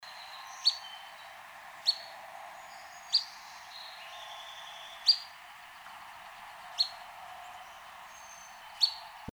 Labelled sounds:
Hammond's Flycatcher (Empidonax hammondii)
- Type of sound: call
- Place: Juanita Bay Park, King County, WA, United States
- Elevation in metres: 5
- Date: 2009-04-24 9:45